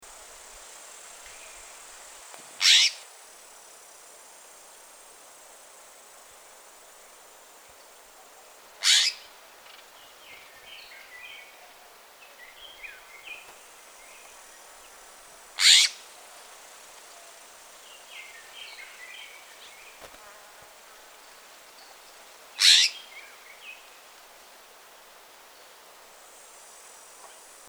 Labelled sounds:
California Scrub Jay (Aphelocoma californica)
- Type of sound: call
- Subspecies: hypoleuca
- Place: Sierra Las Pirras, Baja California Sur, Mexico
- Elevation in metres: 1300
- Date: 2015-05-01 11:04